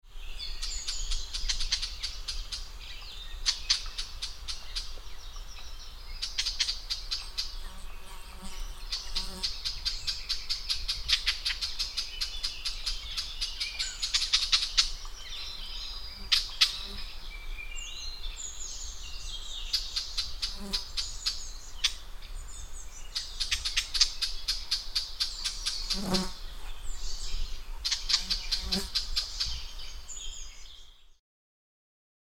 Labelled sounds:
Icterine Warbler (Hippolais icterina)
- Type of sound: alarm call
- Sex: female, male
- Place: Działdowo, działdowski, warmińsko-mazurskie, Poland
- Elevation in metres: 150
- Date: 2019-07-12 14:30